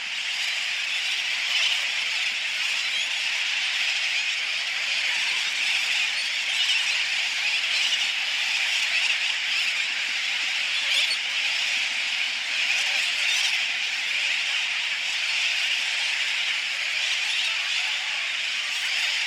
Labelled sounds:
Sooty Tern (Onychoprion fuscatus)
- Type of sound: call